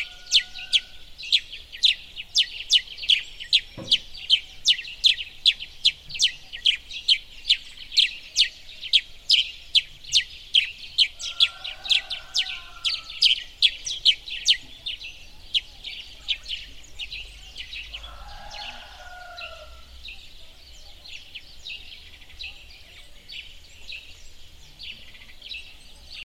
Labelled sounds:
Northern Grey-headed Sparrow (Passer griseus)
- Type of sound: song